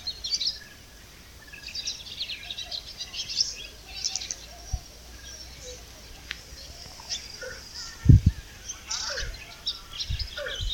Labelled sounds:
Ethiopian Swallow (Hirundo aethiopica)